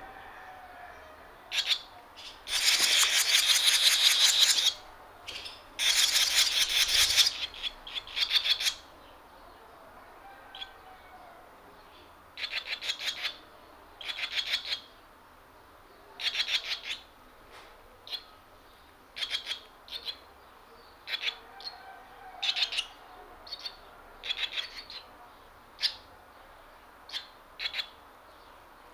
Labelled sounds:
Barn Swallow (Hirundo rustica)
- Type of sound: begging call